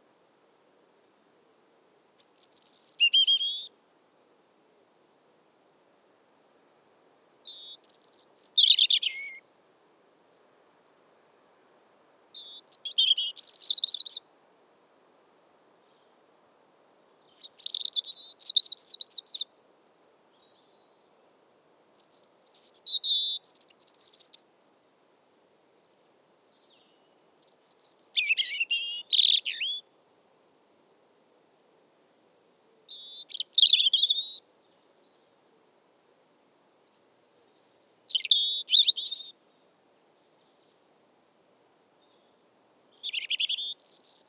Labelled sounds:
European Robin (Erithacus rubecula)
- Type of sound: song